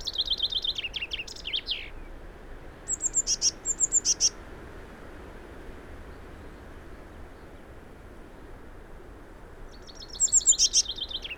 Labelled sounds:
Eurasian Blue Tit (Cyanistes caeruleus)
- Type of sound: call